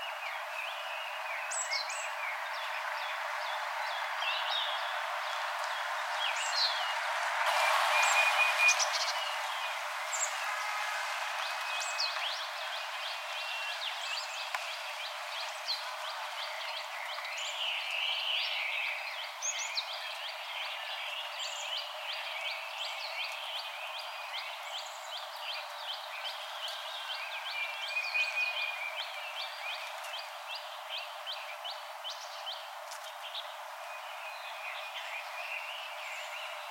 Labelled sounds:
Rufous-capped Babbler (Cyanoderma ruficeps)
- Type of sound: song